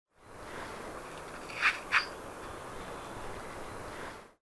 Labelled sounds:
Spruce Grouse (Canachites canadensis)
- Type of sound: Tail whoosh
- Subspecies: canace
- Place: Boot Cove Trail, Washington Co., Maine, United States
- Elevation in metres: 15
- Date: 2010-05-09 6:45
- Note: Bird splays out tail feathers completely in a quick enough fashion to create this whooshing noise